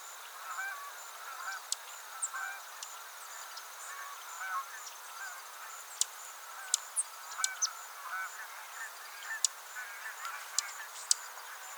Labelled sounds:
LeConte's Sparrow (Ammospiza leconteii)
- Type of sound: call